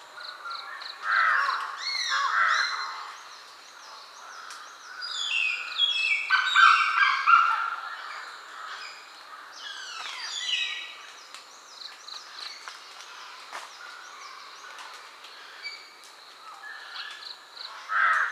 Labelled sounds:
Grey Junglefowl (Gallus sonneratii)
- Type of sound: song